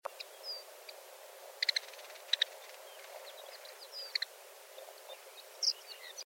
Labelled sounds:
Lapland Longspur (Calcarius lapponicus)
- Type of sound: rattle
- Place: Dalton Highway, AK, United States
- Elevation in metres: 3000
- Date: 2008-06-15